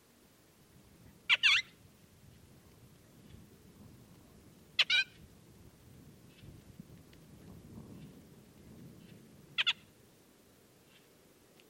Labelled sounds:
Austral Blackbird (Curaeus curaeus)
- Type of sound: call
- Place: Natales, Ultima Esperanza, Región de Magallanes y de la Antártica Chilena, Chile
- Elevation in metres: 20
- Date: 2015-04-12 15:00